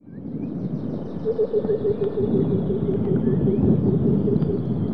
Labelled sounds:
Malagasy Coucal (Centropus toulou)
- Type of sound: song
- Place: Bealanana, Bealanana, Mahajanga, Madagascar
- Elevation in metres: 1200
- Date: 2012-11-23 06:00